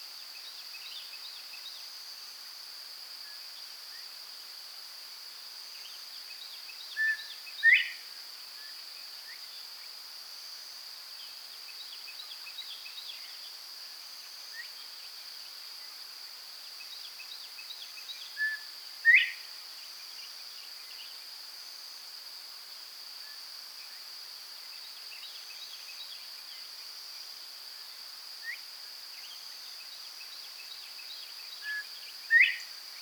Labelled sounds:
Northern Bobwhite (Colinus virginianus)
- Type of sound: song